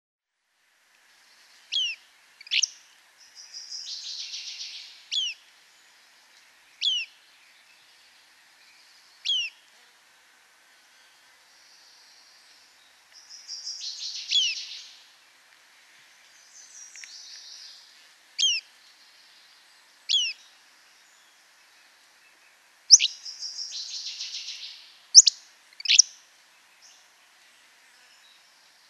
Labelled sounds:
Hammond's Flycatcher (Empidonax hammondii)
- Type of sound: song
- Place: Creamers Field, Fairbanks, Fairbanks North Star, Alaska, United States
- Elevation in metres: 140
- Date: 2016-06-09 09:30
- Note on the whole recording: Several different vocalizations